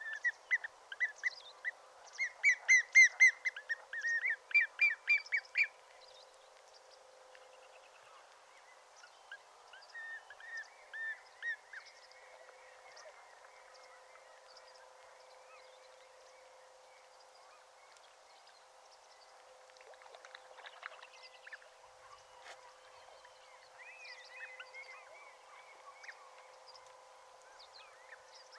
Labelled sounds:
Common Redshank (Tringa totanus)